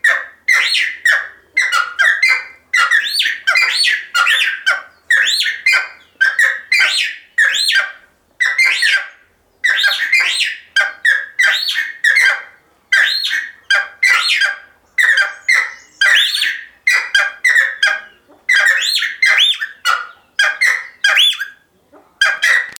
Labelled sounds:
Cheer Pheasant (Catreus wallichii)
- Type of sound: call